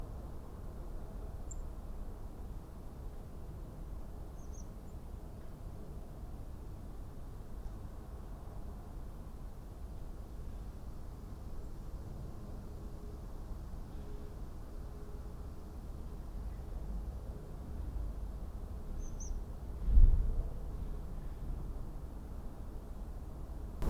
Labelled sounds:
Tree Pipit (Anthus trivialis)
- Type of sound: nocturnal flight call
- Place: Kortrijk, West-Vlaanderen, Vlaanderen, Belgium
- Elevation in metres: 20
- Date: 2020-10-02 03:30